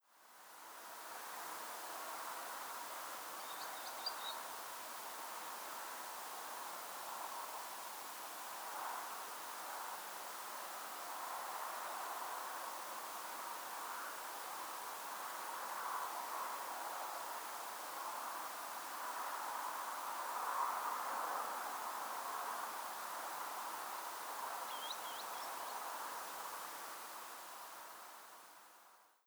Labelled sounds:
Green Sandpiper (Tringa ochropus)
- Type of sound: nocturnal flight call
- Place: Tartu, Tartu City, Tartu maakond, Estonia
- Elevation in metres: 70
- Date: 2022-04-11 23:30